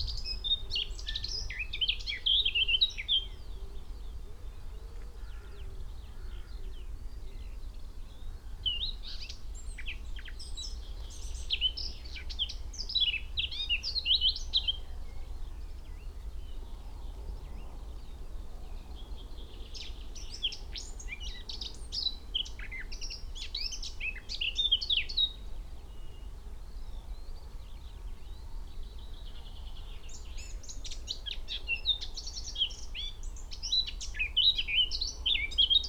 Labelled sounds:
Eurasian Blackcap (Sylvia atricapilla)
- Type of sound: song